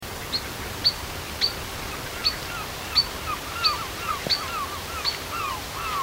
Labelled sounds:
European Pied Flycatcher (Ficedula hypoleuca)
- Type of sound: call
- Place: Bloemendaal, Bloemendaal, Noord-Holland, Netherlands
- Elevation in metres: 10
- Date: 1990-08-24 10:00